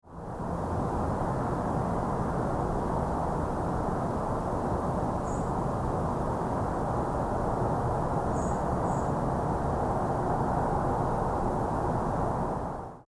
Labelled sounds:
Common Blackbird (Turdus merula)
- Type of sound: nocturnal flight call
- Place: Pihlajamäki, Helsinki, Uusimaa, Finland
- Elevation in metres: 40
- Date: 2019-11-08 06:03